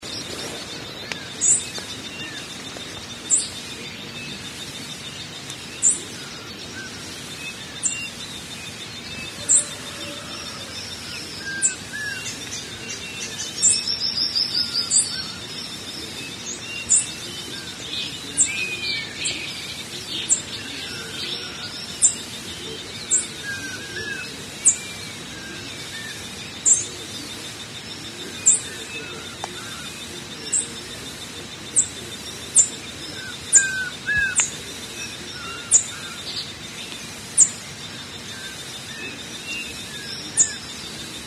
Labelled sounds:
Pale-headed Brushfinch (Atlapetes pallidiceps)
- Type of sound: call
- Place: Azuay: upper Yunguilla Valley, Ecuador
- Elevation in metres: 1650
- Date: 1998-11-16 06:05